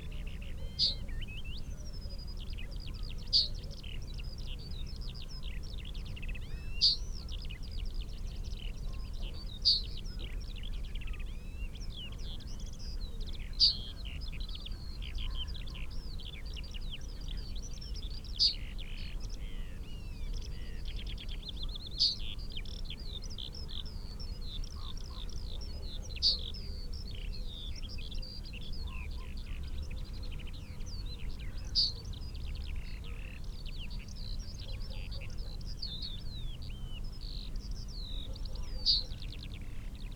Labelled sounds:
Yellowhammer (Emberiza citrinella)